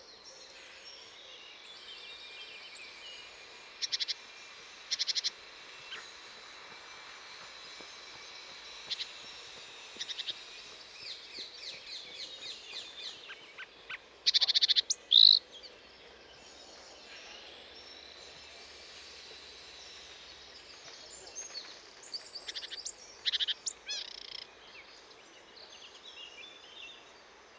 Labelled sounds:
Marsh Warbler (Acrocephalus palustris)
- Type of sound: song